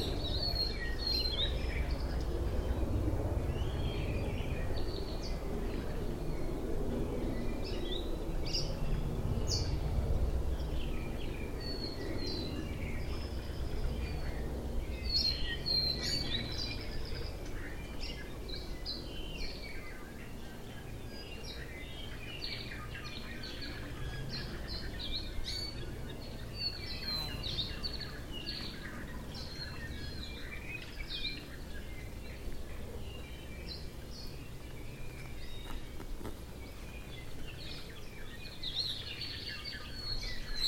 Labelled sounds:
Hawaii Akepa (Loxops coccineus)
- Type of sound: call